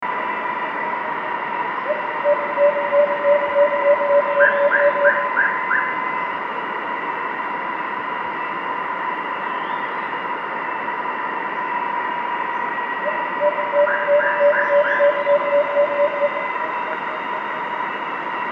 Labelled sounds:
White-eared Brown Dove (Phapitreron leucotis)
- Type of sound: song
- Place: Mindanao: Bislig; PICOP, Philippines
- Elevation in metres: 100
- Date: 2010-04-19